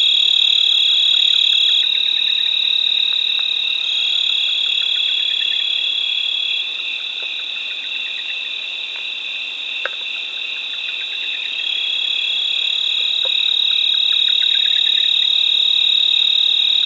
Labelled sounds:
Buff-collared Nightjar (Antrostomus ridgwayi)
- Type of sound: song